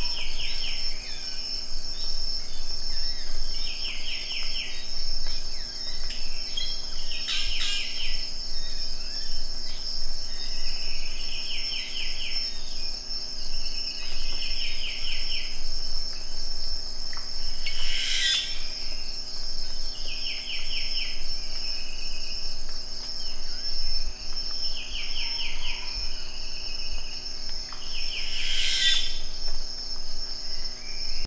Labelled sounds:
Hair-crested Drongo (Dicrurus hottentottus)
- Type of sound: call